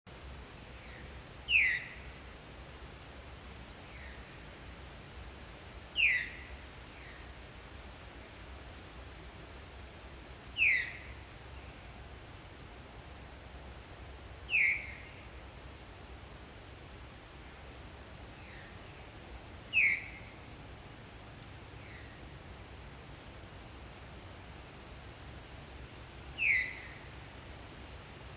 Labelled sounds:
Veery (Catharus fuscescens)
- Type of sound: call
- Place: Beaver Lake Nature Center, Baldwinsville, Onondaga County, New York, United States
- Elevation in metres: 150
- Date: 2019-07-01 15:00
- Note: Two individuals visible, one further off. Perching on low branches in the forest and hopping along the trail. Not very skittish